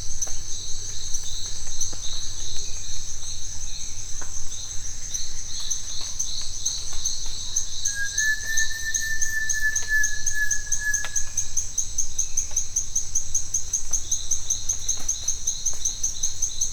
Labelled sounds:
Streak-chested Antpitta (Hylopezus perspicillatus)
- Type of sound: song